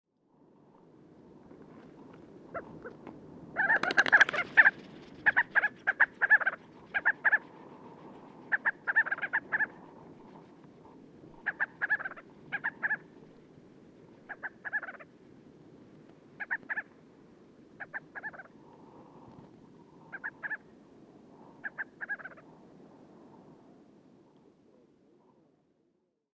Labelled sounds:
Crowned Sandgrouse (Pterocles coronatus)
- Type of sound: call
- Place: Khar Turan National Park (near Biyārjomand), Shahrud, Semnan, Iran
- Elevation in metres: 1100
- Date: 2017-04-18 12:46